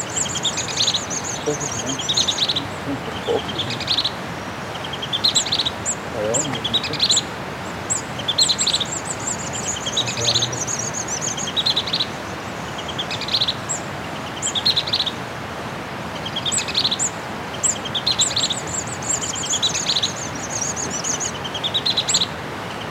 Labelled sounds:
Mouse-colored Tyrannulet (Phaeomyias murina)
- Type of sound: dawn song